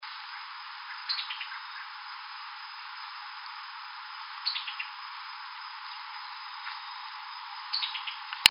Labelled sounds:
Summer Tanager (Piranga rubra)
- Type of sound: song
- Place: Brisas, Colombia
- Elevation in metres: 1400
- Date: 2020-11-08 15:30
- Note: en rastrojo a 1400 mnsm, a 1 metro del suelo